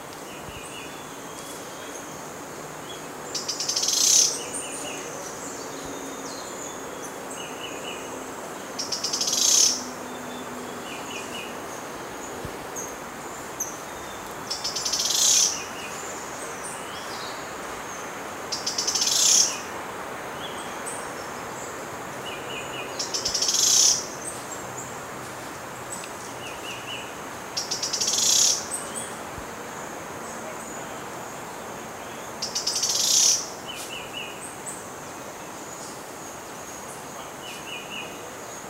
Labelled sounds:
Isthmian Wren (Cantorchilus elutus)
- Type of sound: call
- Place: Parque Metropolitano, Panama City, Panama
- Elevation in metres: 50
- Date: 2009-01-16
- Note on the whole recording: A few whistled notes then the constant rising trill